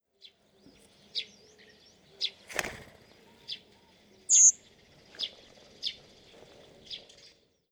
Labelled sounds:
Eyebrowed Thrush (Turdus obscurus)
- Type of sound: flight call
- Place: Muraviovka Park, Russian Federation
- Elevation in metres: 120
- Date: 2016-05-09 07:58
- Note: Calls while releasing the bird after ringing